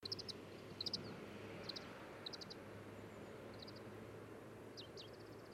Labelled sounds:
Grey-capped Greenfinch (Chloris sinica)
- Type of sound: call
- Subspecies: minor
- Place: Karuizawa-machi, Nagano-ken, Japan
- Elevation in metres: 1000
- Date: 2015-01-18 10:00